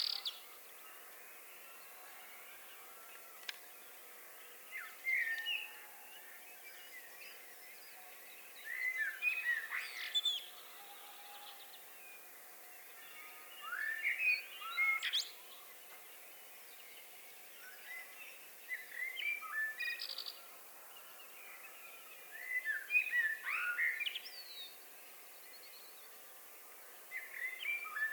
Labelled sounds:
Common Blackbird (Turdus merula)